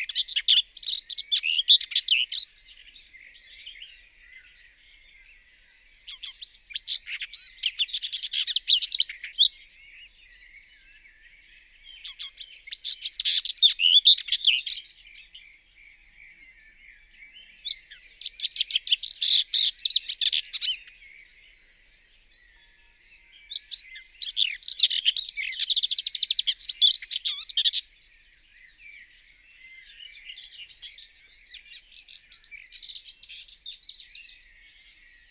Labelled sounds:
Common Whitethroat (Curruca communis)